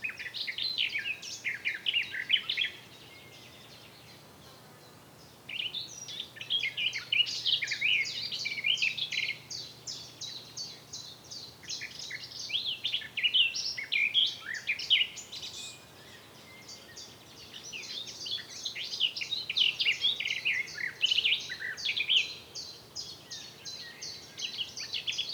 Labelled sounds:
Garden Warbler (Sylvia borin)
- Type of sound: song